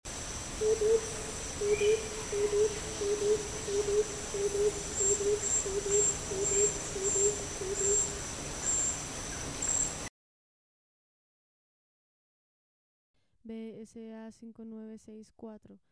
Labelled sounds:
Gilded Barbet (Capito auratus)
- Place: PNN Chiribiquete, cunaré- Amú, Colombia
- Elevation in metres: 350
- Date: 2001-01-02